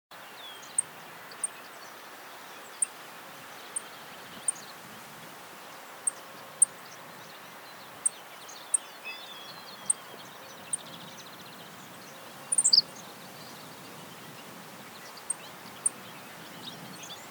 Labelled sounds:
Henslow's Sparrow (Centronyx henslowii)
- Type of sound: call, song
- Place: Paul Douglas Forest Preserve, Hoffman Estates, Cook County, Illinois, United States
- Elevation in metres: 240
- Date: 2016-06-26 07:47
- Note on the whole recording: Same individual as XC324292